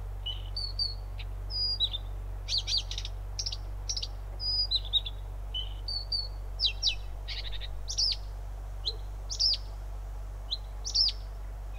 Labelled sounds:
Blyth's Reed Warbler (Acrocephalus dumetorum)